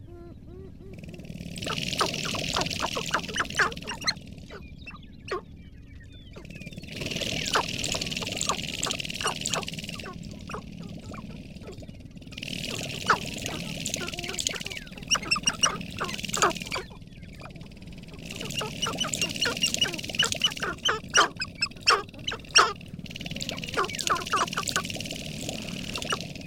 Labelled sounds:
Sharp-tailed Grouse (Tympanuchus phasianellus)
- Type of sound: lekking